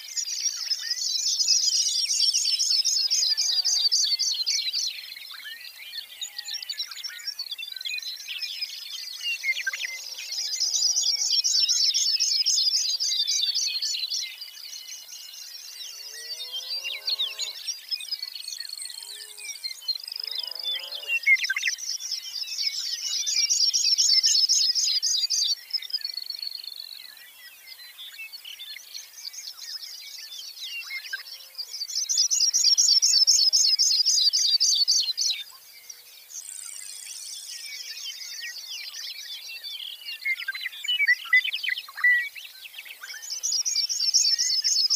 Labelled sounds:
Sprague's Pipit (Anthus spragueii)
- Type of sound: flight song